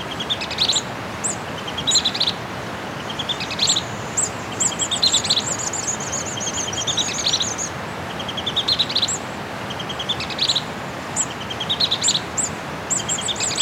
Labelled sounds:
Mouse-colored Tyrannulet (Phaeomyias murina)
- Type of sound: dawn song